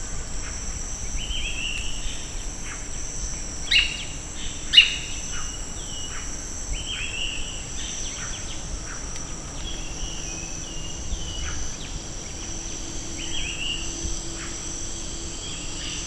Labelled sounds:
Tiny Tyrant-Manakin (Tyranneutes virescens)
- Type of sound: song
- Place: Silves, Amazonas, Brazil
- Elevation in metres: 40
- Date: 2016-07-03 07:00